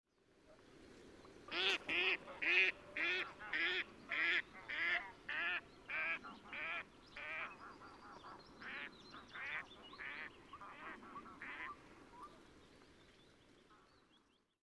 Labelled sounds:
Gadwall (Mareca strepera)
- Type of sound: call
- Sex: female
- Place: Amperna, Brevik, Västergötland, Sweden
- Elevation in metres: 90
- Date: 2017-05-01 13:02
- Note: Call female in flight